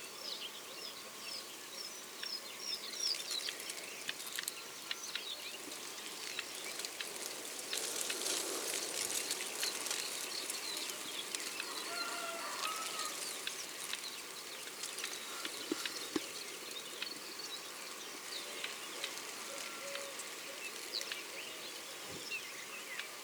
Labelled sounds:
Bluethroat (Luscinia svecica)